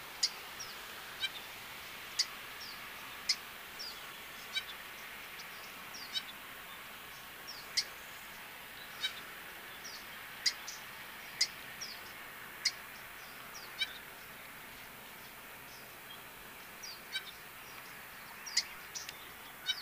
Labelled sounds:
Common Starling (Sturnus vulgaris)
- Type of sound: song